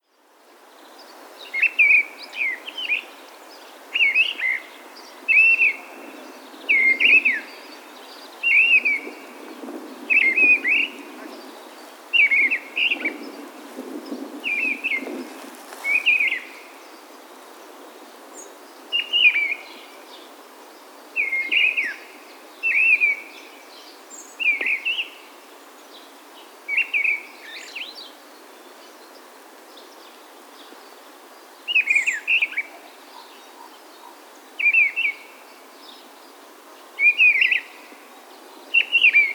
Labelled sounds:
Mistle Thrush (Turdus viscivorus)
- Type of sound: song
- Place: Gmina Kobiór (near Kobiór), pszczyński, śląskie, Poland
- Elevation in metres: 260
- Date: 2019-02-15 12:30
- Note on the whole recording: Countryside area near the forest's edge, high pass filter 500 Hz. ZOOM H1